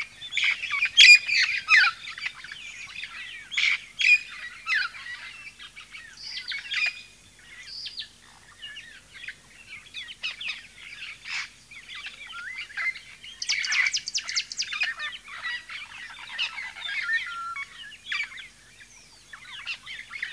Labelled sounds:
Red-lored Amazon (Amazona autumnalis)
- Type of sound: call